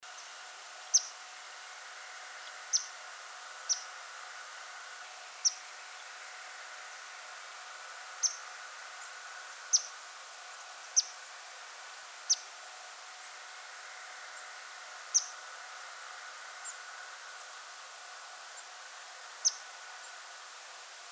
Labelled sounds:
Swamp Sparrow (Melospiza georgiana)
- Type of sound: call
- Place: Elsen's Hill, DuPage County, Illinois, United States
- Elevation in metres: 240
- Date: 2016-10-19 08:01